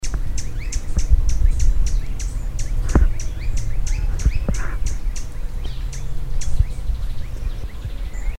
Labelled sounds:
Rufous-tailed Hummingbird (Amazilia tzacatl)
- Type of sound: call
- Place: Albania (Guajira), Colombia
- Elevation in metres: 400
- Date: 2005-07-12 08:00